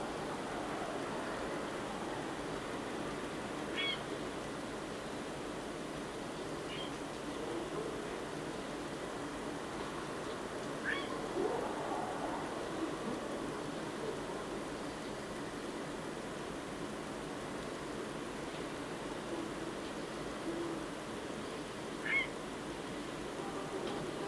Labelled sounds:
Grey Heron (Ardea cinerea)
- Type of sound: nocturnal flight call